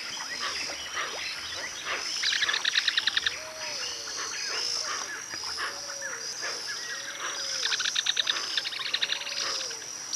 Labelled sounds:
Yellow-chinned Spinetail (Certhiaxis cinnamomeus)